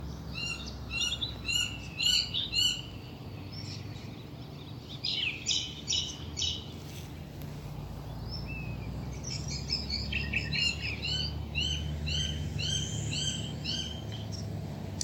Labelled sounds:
Grey Goshawk (Accipiter novaehollandiae)
- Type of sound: alarm call
- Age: adult
- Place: Charles Darwin University, Darwin Municipality, Northern Territory, Australia
- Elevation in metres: 10
- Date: 2021-08-27 07:49
- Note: distress call made by an adult that had been chased off its nest by a flock of Blue-faced Honeyeaters